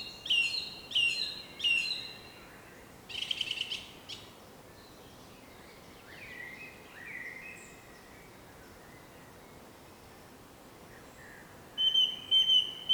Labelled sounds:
Song Thrush (Turdus philomelos)
- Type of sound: song